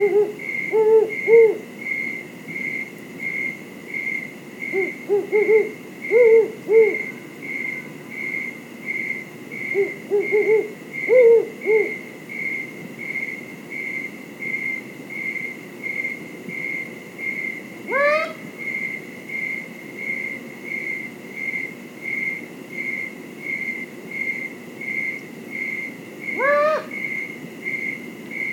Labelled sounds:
Great Horned Owl (Bubo virginianus)
- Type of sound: call
- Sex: female
- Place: East Loma Alta Drive, Altadena, Los Angeles County, California, United States
- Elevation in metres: 460
- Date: 2019-08-12 23:20
- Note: Female hoots and squawks recorded in a residential neighborhood near the edge of town. Equipment: Sony PCM-M10, Sennheiser ME62, and a Telinga 22 inch parabola hand-held.. Edits: trimmed